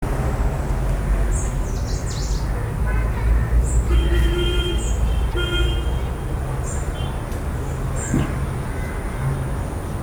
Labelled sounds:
Green Warbler (Phylloscopus nitidus)
- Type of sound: song
- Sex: male
- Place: Bardez (near Calangute), North Goa, Goa, India
- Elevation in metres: 10
- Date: 2014-11-28 14:00